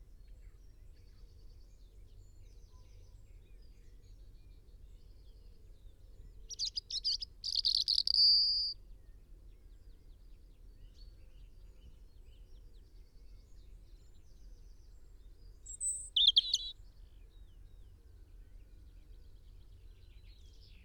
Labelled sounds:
European Robin (Erithacus rubecula)
- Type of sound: song